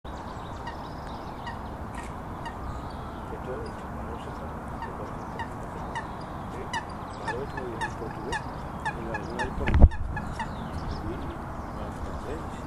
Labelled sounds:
Eurasian Coot (Fulica atra)
- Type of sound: call
- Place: parque del alamillo, sevilla, andalucía, Spain
- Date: 2014-10-25